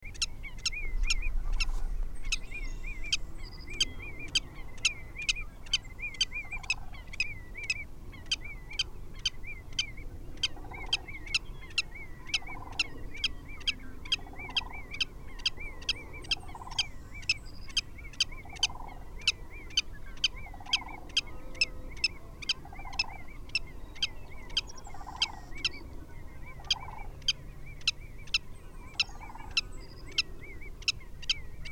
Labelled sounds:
Willet (Tringa semipalmata)
- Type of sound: alarm call, song
- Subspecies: inornata
- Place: Marble Hot Springs Rd, Plumas County, California, United States
- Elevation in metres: 1500
- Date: 2014-06-08 07:03
- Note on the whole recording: narration at end. Long series of alarm calls and some song, very likely I was close to nest site or possibly young